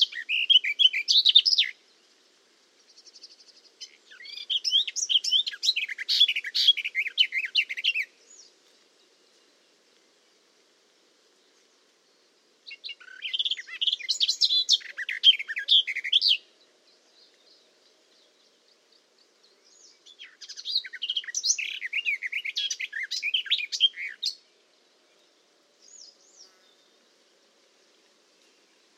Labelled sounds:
Garden Warbler (Sylvia borin)
- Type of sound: song